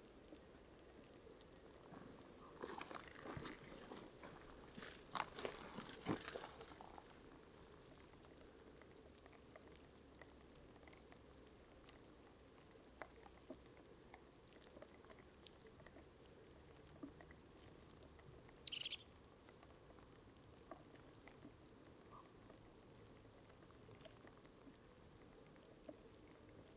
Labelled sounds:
Marsh Tit (Poecile palustris)
- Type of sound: call